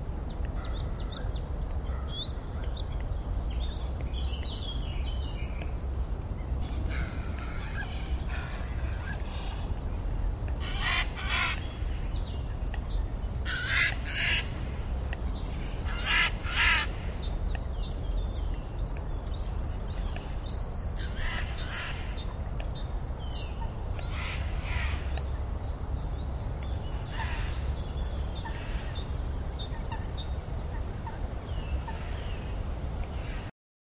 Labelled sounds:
Eurasian Jay (Garrulus glandarius)